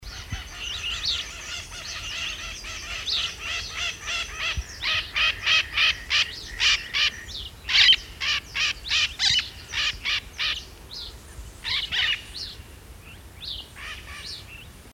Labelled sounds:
Scarlet-fronted Parakeet (Psittacara wagleri)
- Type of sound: flight call
- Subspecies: wagleri
- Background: Bolborhynchus lineola (call), Elaenia frantzii (call)
- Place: Magdalena: San Lorenzo ridge, Sierra Nevada de Santa Marta, Colombia
- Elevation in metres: 2220
- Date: 2007-02-07 06:15
- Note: Humid forest. Krabbe (2008) cut 1. Tape reference: A 289-292